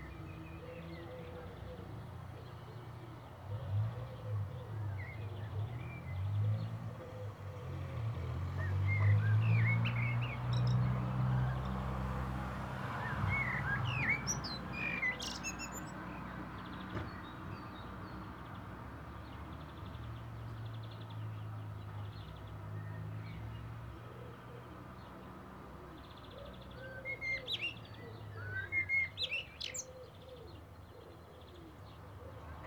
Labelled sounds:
Common Blackbird (Turdus merula)